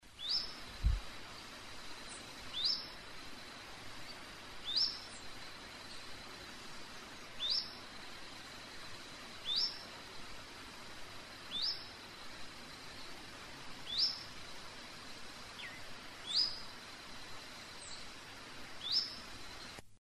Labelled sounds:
Yellow-olive Flatbill (Tolmomyias sulphurescens)
- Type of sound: call
- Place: Apa Apa, near Chulumani, La Paz, Bolivia
- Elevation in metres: 1900
- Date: 2006-04-19